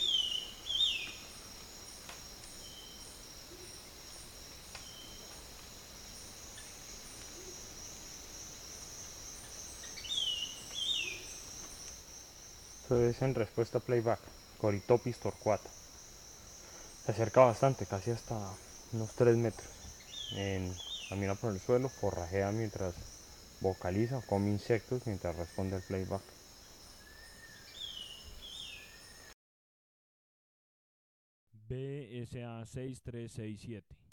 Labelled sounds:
Ringed Antpipit (Corythopis torquatus)